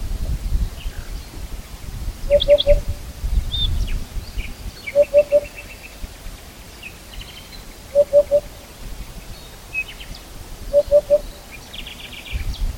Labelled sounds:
Eurasian Hoopoe (Upupa epops)
- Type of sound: song